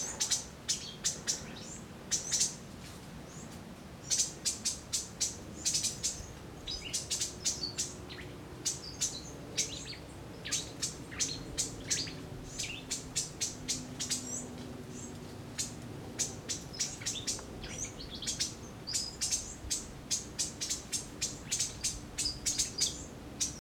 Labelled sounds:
Cabanis's Wren (Cantorchilus modestus)
- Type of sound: call
- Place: Parque Nacional Cerro Verde, El Salvador
- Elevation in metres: 2000
- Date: 2015-09-12 16:00